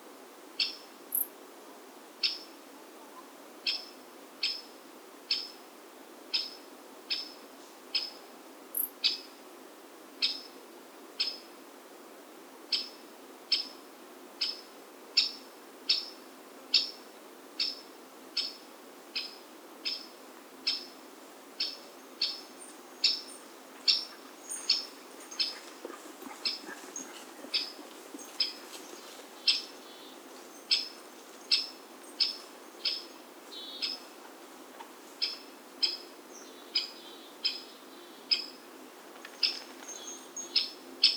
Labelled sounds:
Great Spotted Woodpecker (Dendrocopos major)
- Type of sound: alarm call